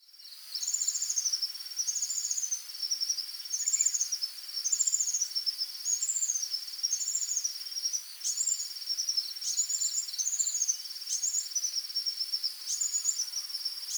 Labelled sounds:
Black-throated Sunbird (Aethopyga saturata)
- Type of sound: call, song
- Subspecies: petersi
- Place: Phôngsali (track west of Phou Fa), Phongsali, Laos
- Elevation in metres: 1400
- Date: 2023-11-25 10:45
- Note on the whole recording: At least one pair